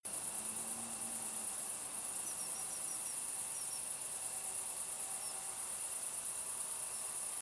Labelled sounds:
Common Kingfisher (Alcedo atthis)
- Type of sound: call, flight call, nocturnal flight call
- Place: Sainte-Feyre, Creuse, Nouvelle-Aquitaine, France
- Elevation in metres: 440
- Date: 2022-08-22 23:08